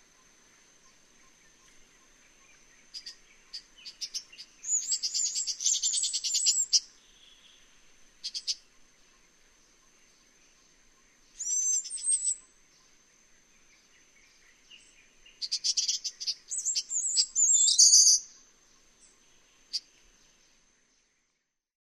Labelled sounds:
Yellow-eyed Black Flycatcher (Melaenornis ardesiacus)